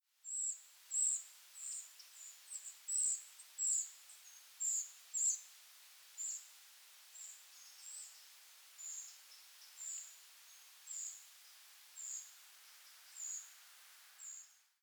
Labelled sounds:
Common Cuckoo (Cuculus canorus)
- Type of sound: begging call
- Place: Gmina Ustrzyki Dolne (near Brzegi Dolne), bieszczadzki, Województwo podkarpackie, Poland
- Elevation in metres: 440
- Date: 2020-07-22 15:10